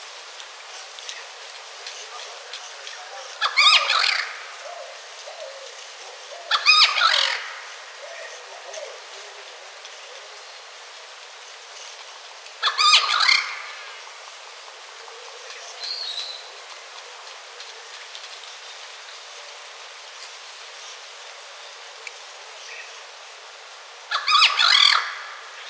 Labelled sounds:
Cuban Crow (Corvus nasicus)
- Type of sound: song